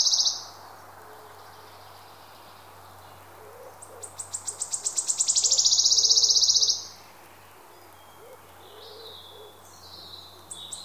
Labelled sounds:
Wood Warbler (Phylloscopus sibilatrix)
- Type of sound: song